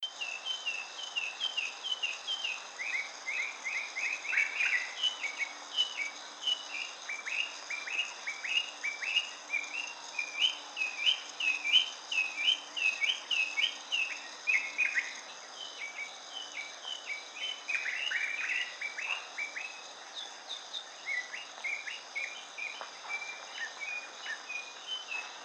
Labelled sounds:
Bearded Scrub Robin (Cercotrichas quadrivirgata)
- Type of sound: song
- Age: adult
- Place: Cheringoma, Sofala, Mozambique
- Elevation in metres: 260
- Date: 2019-12-14 08:00
- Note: Bird heard singing from forest in the early morning in summer in the Coutadas of central Mozambique